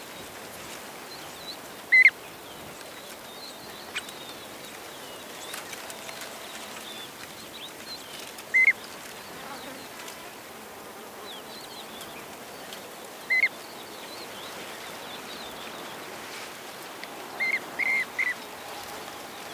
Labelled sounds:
Blue-cheeked Bee-eater (Merops persicus)
- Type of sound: call